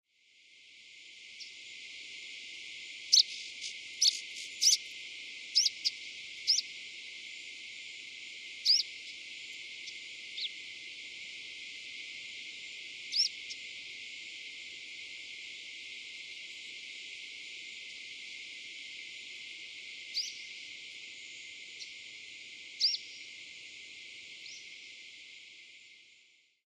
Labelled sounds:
Polynesian Starling (Aplonis tabuensis)
- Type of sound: song
- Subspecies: brevirostris
- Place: Upolu, Lalomanu, Western Samoa
- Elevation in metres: 1
- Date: 2012-07-15 14:16
- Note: Bird singing from top of coconut palm. Equipment used: Telinga pro7 Stereo Dat Mic, Sound Devices 702